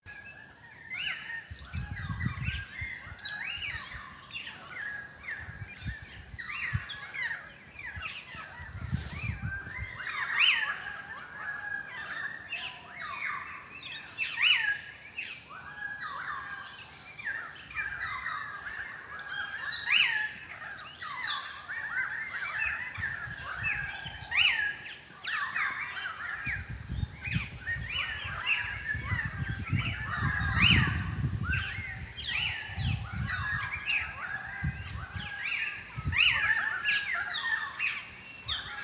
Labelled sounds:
Pied Currawong (Strepera graculina)
- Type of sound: song
- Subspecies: graculina
- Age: adult
- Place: Aspley, Brisbane City, Queensland, Australia
- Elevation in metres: 30
- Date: 2020-04-01 09:05
- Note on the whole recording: flock calling in group